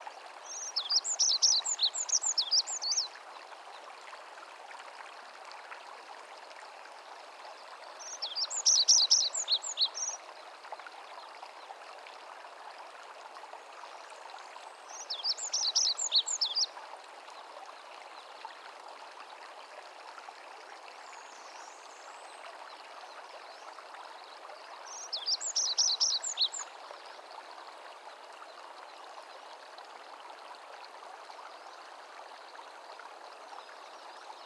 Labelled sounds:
Olive-backed Pipit (Anthus hodgsoni)
- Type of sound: song
- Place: Okinsky District, Buryatiya Republits, Russian Federation
- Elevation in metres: 2100
- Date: 2019-06-11 04:30